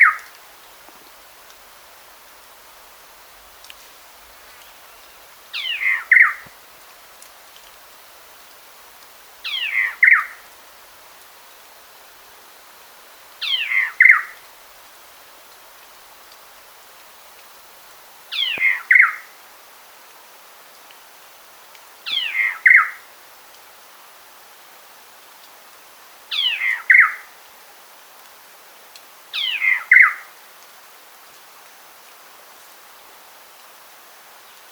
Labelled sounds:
Moustached Wren (Pheugopedius genibarbis)
- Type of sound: call